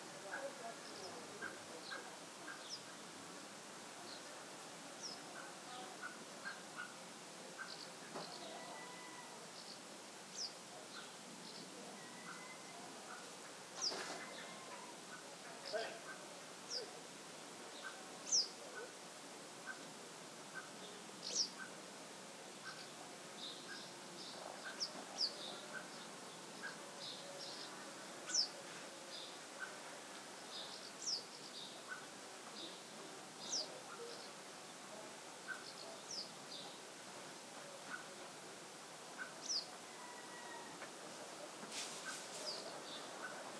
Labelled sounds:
Western Yellow Wagtail (Motacilla flava)
- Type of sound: call, flight call
- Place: Knott End-on-Sea, Fylde, Lancashire, England, United Kingdom
- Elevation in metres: 0
- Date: 2018-07-11 08:26